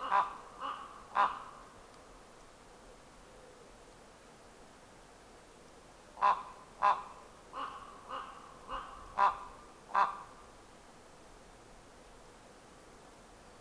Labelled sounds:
Northern Raven (Corvus corax)
- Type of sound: call